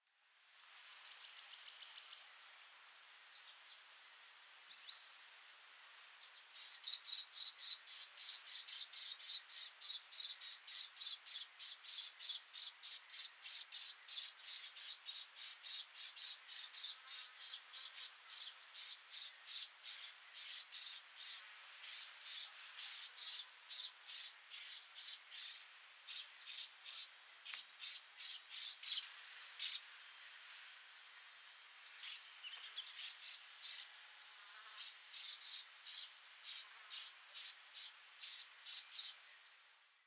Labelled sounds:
Sooty Babbler (Stachyris herberti)
- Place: Phou Phamarn Rock View Point, Phou Hin Poun NPA, Khammouane, Laos
- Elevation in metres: 480
- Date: 2023-06-04 17:40
- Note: Calling from invisible location under walkway through the limestone karst: begging calls?